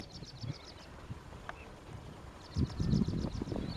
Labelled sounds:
Paddyfield Pipit (Anthus rufulus)
- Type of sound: call
- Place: Pardaha, Durgapur, Bardhaman, West Bengal, India
- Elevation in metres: 80
- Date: 2013-09-16 11:00